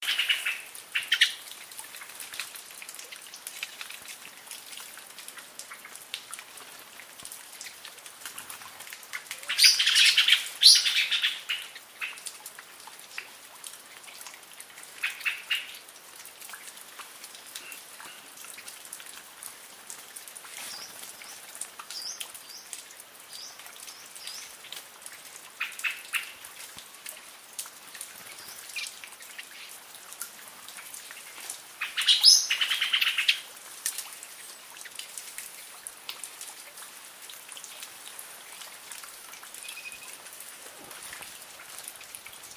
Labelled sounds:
Black-breasted Thrush (Turdus dissimilis)
- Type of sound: alarm call, call
- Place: Gaoligongshan National Nature Reserve, China
- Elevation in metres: 1800
- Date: 2017-12-24 17:30